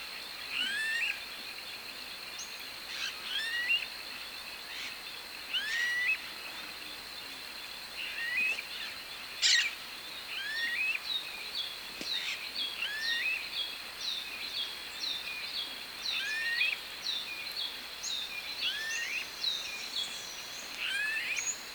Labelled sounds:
Smooth-billed Ani (Crotophaga ani)
- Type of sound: song